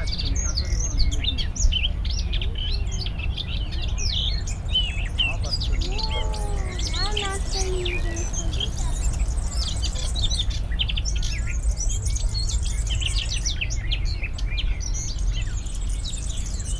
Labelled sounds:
Eurasian Blackcap (Sylvia atricapilla)
- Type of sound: song